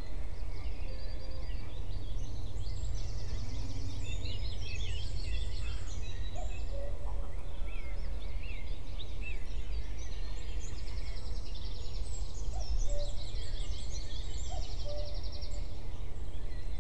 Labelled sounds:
Common Cuckoo (Cuculus canorus)